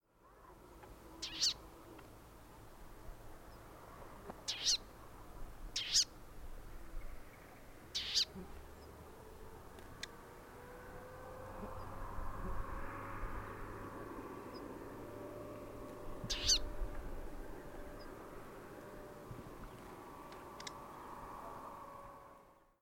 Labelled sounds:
Variable Sunbird (Cinnyris venustus)
- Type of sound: call
- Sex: male
- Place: Mountain View Hotel, Lalibela, North Wello, Amhara, Ethiopia
- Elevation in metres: 2400
- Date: 2019-04-08 17:00
- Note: Male calling whilst feeding on low shrubs on track beyond hotel